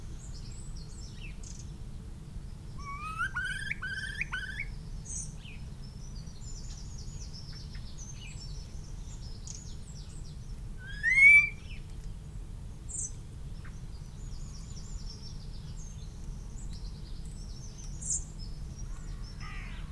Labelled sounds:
Common Starling (Sturnus vulgaris)
- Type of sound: call, song
- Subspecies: vulgaris
- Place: Ryedale District (near Helperthorpe), North Yorkshire, England, United Kingdom
- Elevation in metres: 80
- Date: 2018-10-20 07:17
- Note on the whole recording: Starling song ... call ... not filtered ... lavalier mics clipped to sandwich box ... background noise ... whistles ... mimicry ... clicking ... creaking ... squeaking ... etc ... big thanks to the new HWPB for that lot